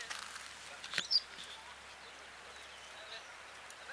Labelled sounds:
Western Yellow Wagtail (Motacilla flava)
- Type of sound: flight call
- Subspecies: iberiae
- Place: Arrondissement de Quimper (near Île-de-Sein), Finistère, Bretagne, France
- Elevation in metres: 0
- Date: 2024-04-20 11:30